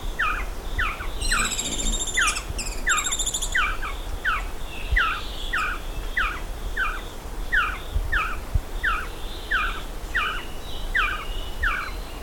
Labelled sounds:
White-booted Racket-tail (Ocreatus underwoodii)